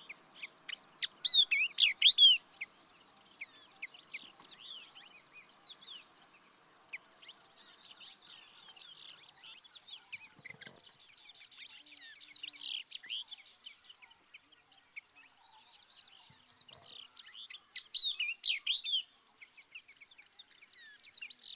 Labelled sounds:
Yellow-eyed Babbler (Chrysomma sinense)